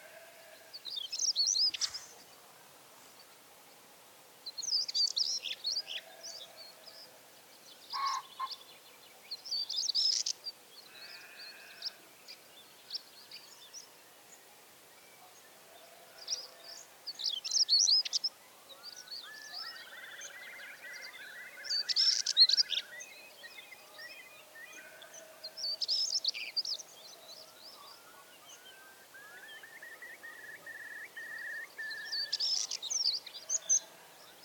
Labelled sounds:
European Stonechat (Saxicola rubicola)
- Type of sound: song
- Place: Kalmthout, Antwerpen, Vlaanderen, Belgium
- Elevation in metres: 20
- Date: 2020-04-02 00:00